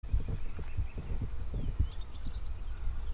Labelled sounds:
Barn Swallow (Hirundo rustica)
- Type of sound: call
- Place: lora del río, sevilla, andalucía, Spain
- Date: 2014-04-25
- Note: Mediterranean mixed forest with olea europaea, quercus spp and Pinus Pinea with bush of Mirtus Comunis, Cistus Spp and another species. Bosque mediterráneo de pinos, olivos y encinas mezclado con matorral de mirto, jara y otras especies